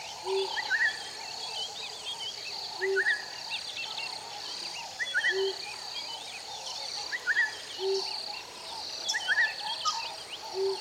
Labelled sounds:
Southern Boubou (Laniarius ferrugineus)
- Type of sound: duet